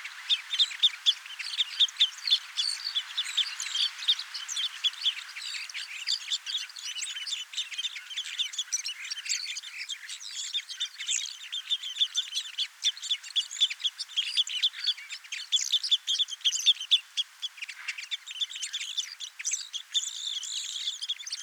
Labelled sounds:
Parrot Crossbill (Loxia pytyopsittacus)